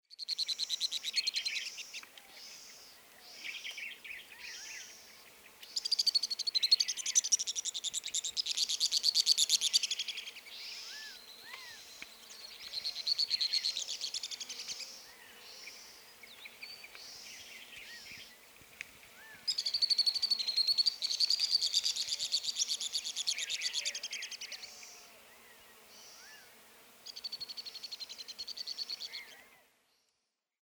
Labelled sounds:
White-throated Swift (Aeronautes saxatalis)
- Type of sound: call
- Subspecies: saxatalis
- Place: Granite Reef, Maricopa County, Arizona, United States
- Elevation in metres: 400
- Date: 2009-11-05
- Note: Calls from a group of five birds engaged in courtship flight